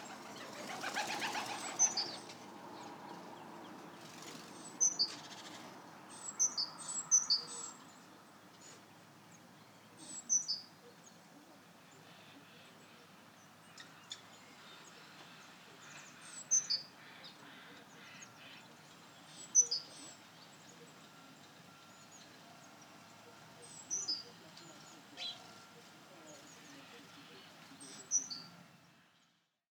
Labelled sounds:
Great Tit (Parus major)
- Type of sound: alarm call